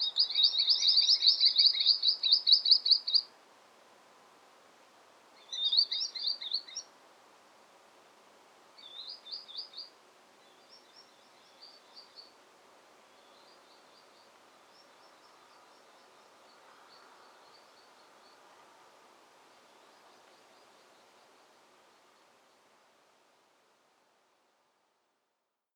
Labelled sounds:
Common Sandpiper (Actitis hypoleucos)
- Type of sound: flight call